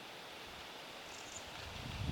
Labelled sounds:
Mistle Thrush (Turdus viscivorus)
- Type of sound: nocturnal flight call
- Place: Great Britain (near Allesley), West Midlands, England, United Kingdom
- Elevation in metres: 100
- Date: 2021-09-27 02:22